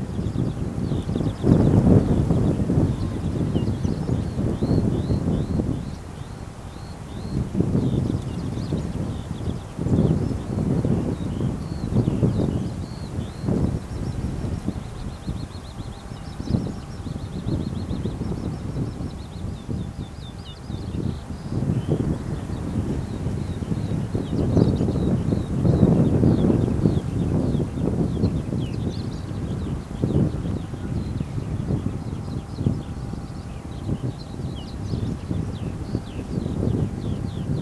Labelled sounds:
Eurasian Skylark (Alauda arvensis)
- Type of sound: song